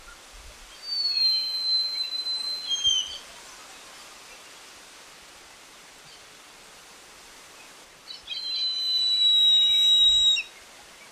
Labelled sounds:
Great Black Hawk (Buteogallus urubitinga)
- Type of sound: call
- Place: Fazenda Santa Teresa, Rio Pixiam, MT, Brazil
- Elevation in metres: 110
- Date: 2013-11-20 9:00
- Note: Juvenile bird calling in the river edge